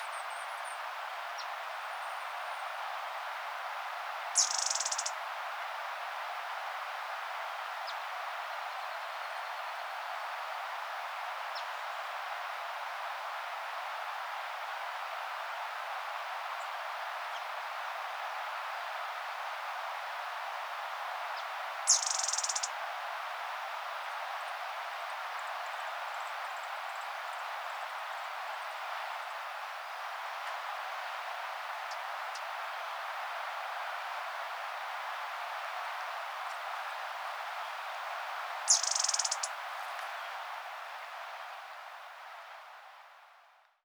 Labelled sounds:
Cinnamon Flycatcher (Pyrrhomyias cinnamomeus)
- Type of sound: call
- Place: Above Leymebamba, Peru
- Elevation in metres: 2500
- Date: 2023-03-18 09:30